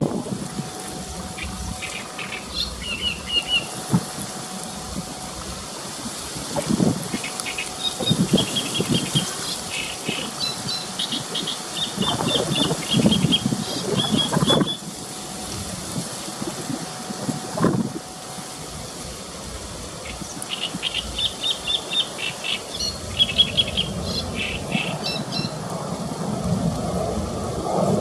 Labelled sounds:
Great Reed Warbler (Acrocephalus arundinaceus)
- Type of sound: song
- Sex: male
- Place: Baix Llobregat (near Viladecans), Barcelona, Catalunya, Spain
- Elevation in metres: 0
- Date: 2019-05-13 09:30